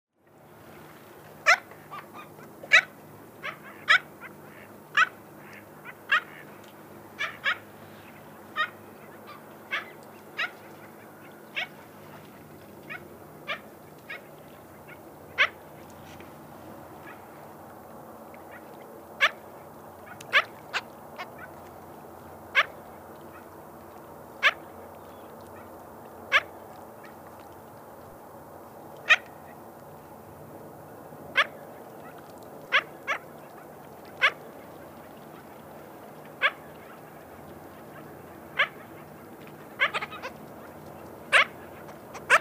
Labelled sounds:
Black Skimmer (Rynchops niger)
- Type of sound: call, flight call
- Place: South Padre Is, Birding and Nature Center, Cameron County, Texas, United States
- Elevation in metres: 0
- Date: 2017-12-13 13:12
- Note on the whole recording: flock in shallow water with singles leaving and flying by